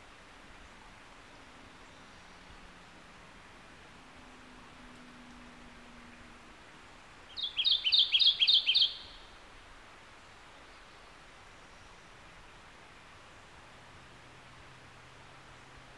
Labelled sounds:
Kentucky Warbler (Geothlypis formosa)
- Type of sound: song